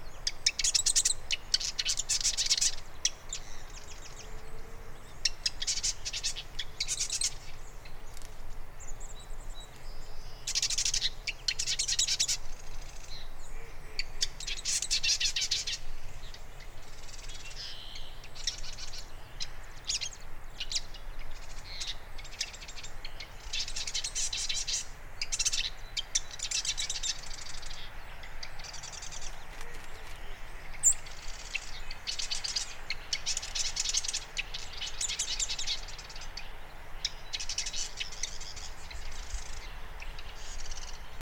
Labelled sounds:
Marsh Wren (Cistothorus palustris)